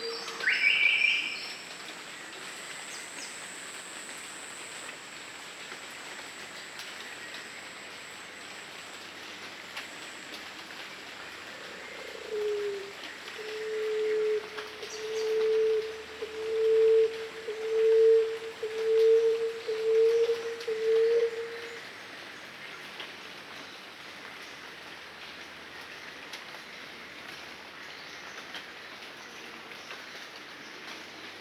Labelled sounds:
Pacific Emerald Dove (Chalcophaps longirostris)
- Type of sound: song